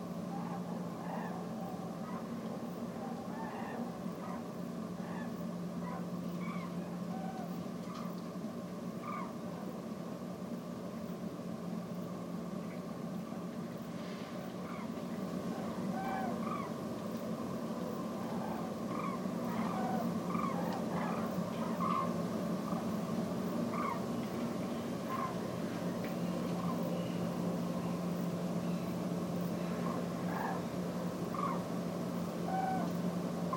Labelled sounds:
Common Crane (Grus grus)